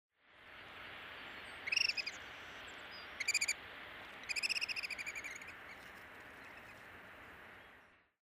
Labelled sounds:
Ash-throated Flycatcher (Myiarchus cinerascens)
- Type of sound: flight call
- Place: Tijuana Slough NWR, trail from south end of 5th street, Imperial Beach, California, United States
- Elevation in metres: 0
- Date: 2015-04-20 07:58
- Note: short flight, perhaps disturbed by me walking by